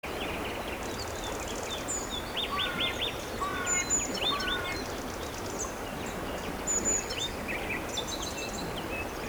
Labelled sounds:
Carrion Crow (Corvus corone)
- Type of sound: song
- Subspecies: orientalis
- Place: Temirlan, Ordabasy District, South Kazakhstan, Kazakhstan
- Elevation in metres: 280
- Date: 2014-05-15 05:30